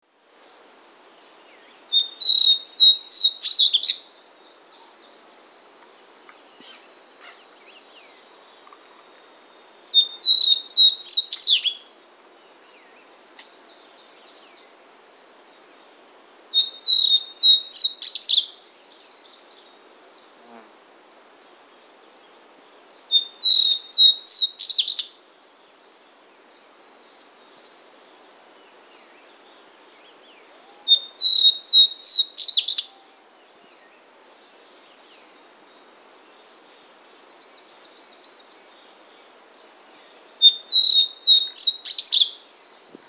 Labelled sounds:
White-bellied Redstart (Luscinia phaenicuroides)
- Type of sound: song
- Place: Lianhuashan, Ganan, Gansu, China
- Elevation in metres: 2700
- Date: 2021-07-18 11:00